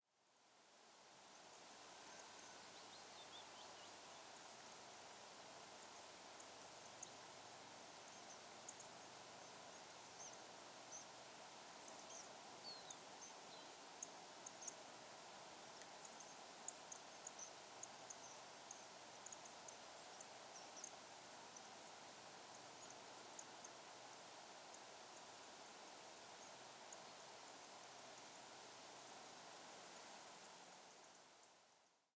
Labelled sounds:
Rustic Bunting (Emberiza rustica)
- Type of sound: call, flight call
- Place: Hällögern; Västerbotten, Sweden
- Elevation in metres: 0
- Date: 2022-08-31 06:00
- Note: Diurnally migrating birds